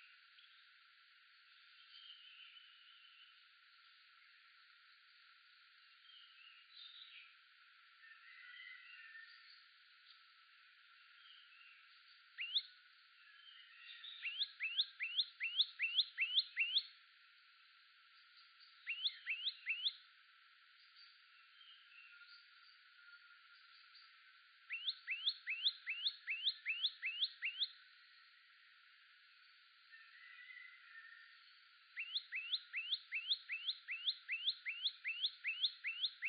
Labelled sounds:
Common Tailorbird (Orthotomus sutorius)